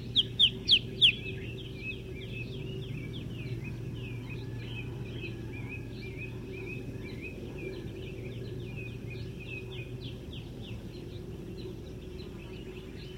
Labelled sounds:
Splendid Sunbird (Cinnyris coccinigastrus)
- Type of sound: song